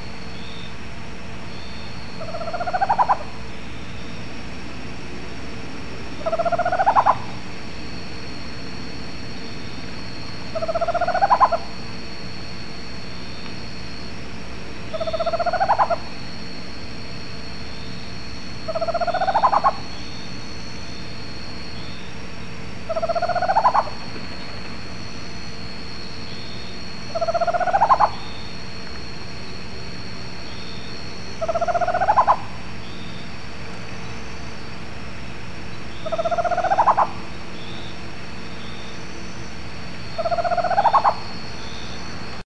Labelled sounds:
Tropical Screech Owl (Megascops choliba)
- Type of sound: song